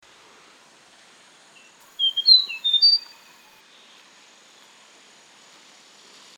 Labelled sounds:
Yellow-bellied Warbler (Abroscopus superciliaris)
- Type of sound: song
- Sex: male
- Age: adult
- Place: Tingtibi, Bhutan
- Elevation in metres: 850
- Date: 2023-04-30 10:00
- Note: Some equalizer applied to reduce low frequeency noise